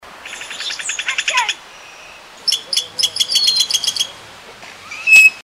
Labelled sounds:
Great-tailed Grackle (Quiscalus mexicanus)
- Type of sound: song
- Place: El Remate, Peten, Guatemala
- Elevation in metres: 130
- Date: 2013-03-11 16:30